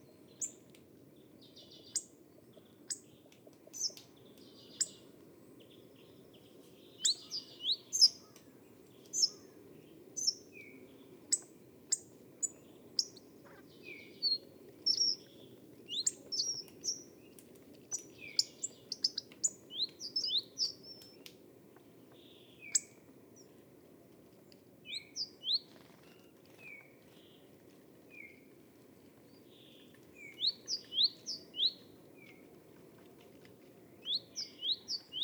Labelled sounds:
Hawfinch (Coccothraustes coccothraustes)
- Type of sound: song